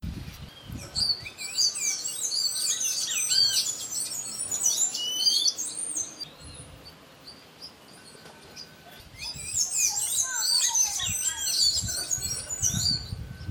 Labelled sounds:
Blue-grey Tanager (Thraupis episcopus)
- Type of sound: duet, song
- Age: adult
- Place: Sinop, Ponte do rio Teles Pires, Mato Grosso, Brazil
- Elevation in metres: 320
- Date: 2022-09-21 17:08
- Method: in the hand